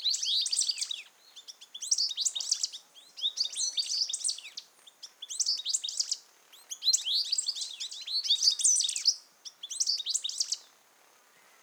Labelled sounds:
Plumbeous Euphonia (Euphonia plumbea)